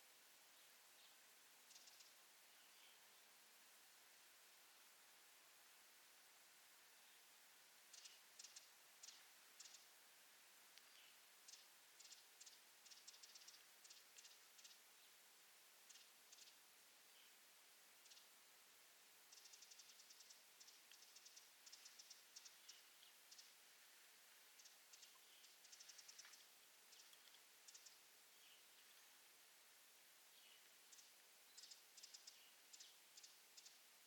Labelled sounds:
Ruby-crowned Kinglet (Corthylio calendula)
- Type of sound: alarm call
- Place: Fort Collins, Larimer County, Colorado, United States
- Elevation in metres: 1600
- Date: 2016-10-27 09:20
- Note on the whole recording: A migrant, calling while foraging in a juniper shrub near an irrigation canal in a residential neighborhood. Recording high-pass filtered